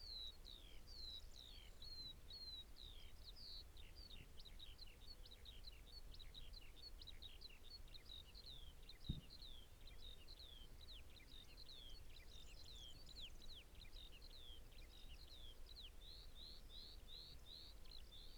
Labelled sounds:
Eurasian Skylark (Alauda arvensis)
- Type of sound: song